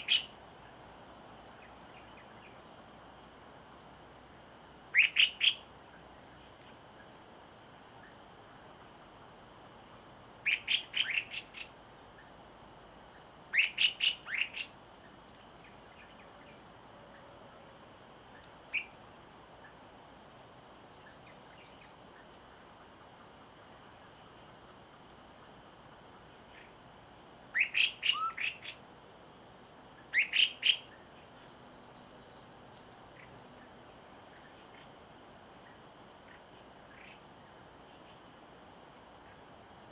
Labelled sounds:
Taiwan Scimitar Babbler (Pomatorhinus musicus)
- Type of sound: call